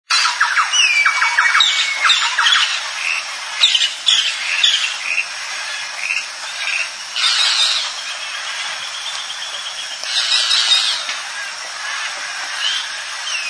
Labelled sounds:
Slate-colored Hawk (Buteogallus schistaceus)
- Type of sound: song
- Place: Puesto Limonal, Parque Nacional Manu, Madre de Dios, Peru
- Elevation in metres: 650
- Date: 2006-09-22